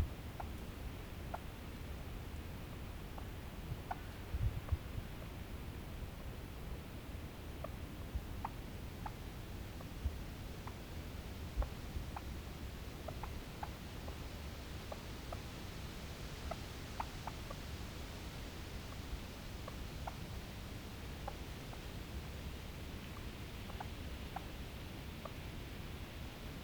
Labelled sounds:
Wild Turkey (Meleagris gallopavo)
- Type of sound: call